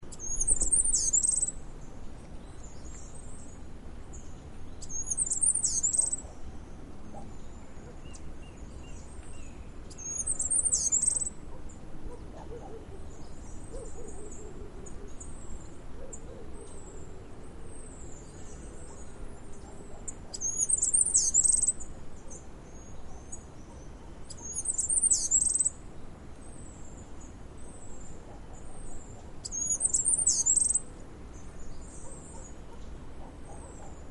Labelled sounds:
Mountain Wren (Troglodytes solstitialis)
- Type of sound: song
- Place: FUNDEGAR ('Rio Blanco'), Manizales, Caldas, Colombia
- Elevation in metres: 2500
- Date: 2011-02-02 17:27
- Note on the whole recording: the main song, given from a small emergent tree in a very disturbed area with heavy, scrubby growth. Bird was seen